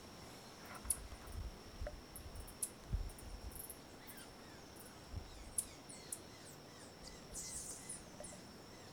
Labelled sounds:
Black-faced Grassquit (Melanospiza bicolor)
- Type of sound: call, song
- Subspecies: omissus
- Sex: male
- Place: Zion's Hill, Saba, Netherlands
- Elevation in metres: 500
- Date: 2013-02-18 07:00
- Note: Rec'd just after XC214997. Some are chip calls, then song of male. A female-type also close by, possibly adding a call. Males heard on the island elsewhere usually gave a doubled song after a chip intro- as "chip-p'chseee p'chseeee"